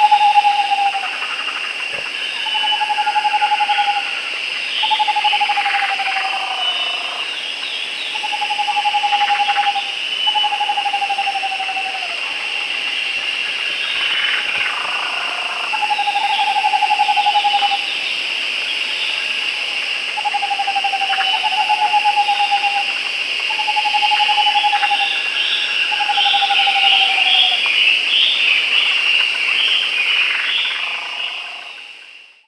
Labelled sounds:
Chestnut-winged Babbler (Cyanoderma erythropterum)